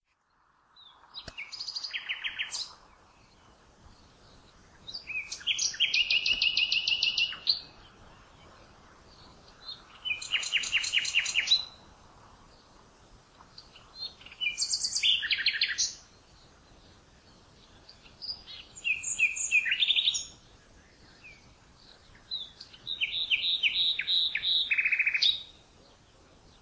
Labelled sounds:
Common Nightingale (Luscinia megarhynchos)
- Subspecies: megarhynchos
- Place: San Gimignano, Siena, Tuscany, Italy
- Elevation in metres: 320
- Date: 2012-06-06